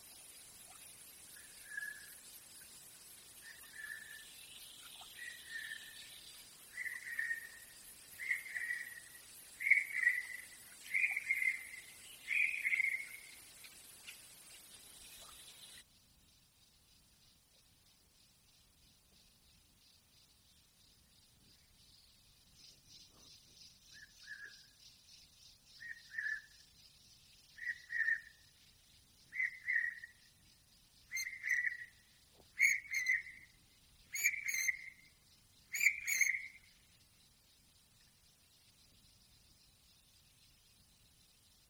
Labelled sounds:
Dark Hawk-Cuckoo (Hierococcyx bocki)